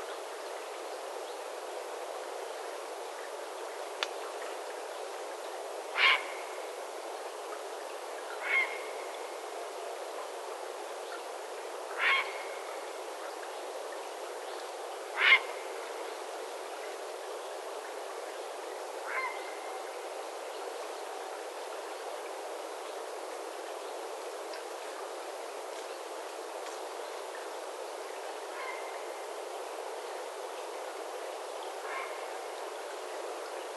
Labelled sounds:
Grey Heron (Ardea cinerea)